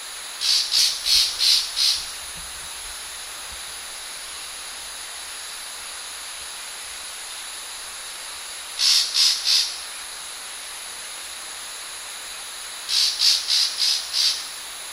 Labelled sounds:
Greater Racket-tailed Drongo (Dicrurus paradiseus)
- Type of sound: song
- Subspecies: brachyphorus
- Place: Tabin Wildlife Preserve, Lahad Datu, Sabah, Malaysia
- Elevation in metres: 280
- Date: 2013-08-24 10:00